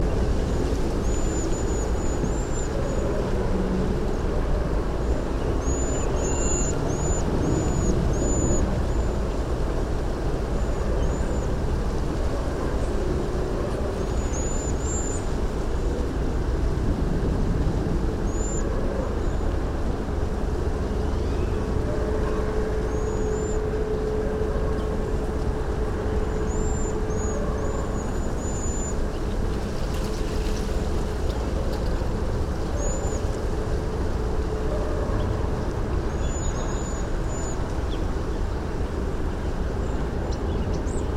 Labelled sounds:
Cedar Waxwing (Bombycilla cedrorum)
- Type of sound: call
- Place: Mx, Distrito Federal, Lomas de Bezares, Calle Colina, Mexico
- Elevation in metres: 2400
- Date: 2016-03-01 16:30
- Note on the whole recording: wildtronics, a small group perched